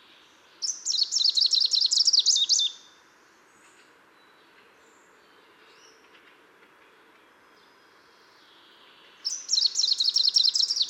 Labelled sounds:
Greenish Warbler (Phylloscopus trochiloides)
- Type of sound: song